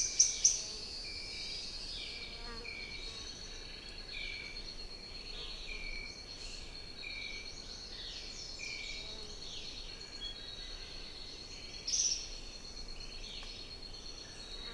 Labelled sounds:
Ochre-breasted Foliage-gleaner (Anabacerthia lichtensteini)
- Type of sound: song